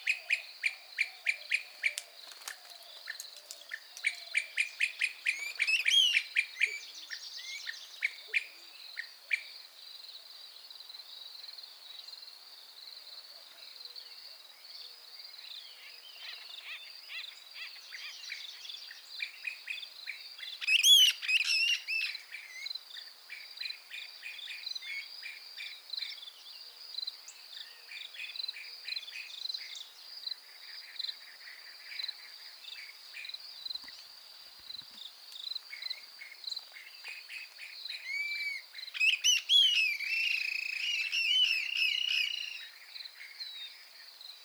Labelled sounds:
Dusky-capped Flycatcher (Myiarchus tuberculifer)
- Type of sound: call